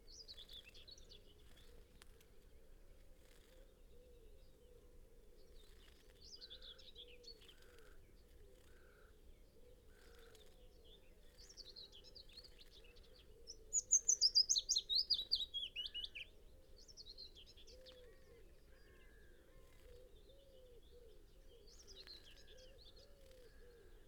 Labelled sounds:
Willow Warbler (Phylloscopus trochilus)
- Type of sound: song